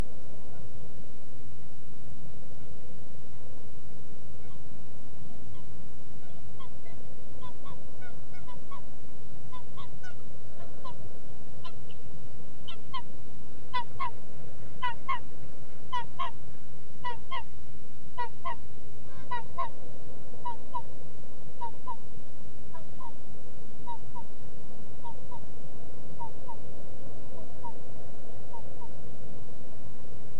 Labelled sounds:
Whooper Swan (Cygnus cygnus)
- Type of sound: nocturnal flight call
- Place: Tacumshane, Wexford, County Wexford, Ireland
- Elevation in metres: 0
- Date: 2021-12-17 00:00